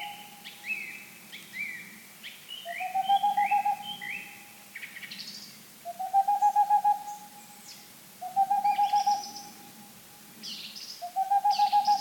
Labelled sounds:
Boreal Owl (Aegolius funereus)
- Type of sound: song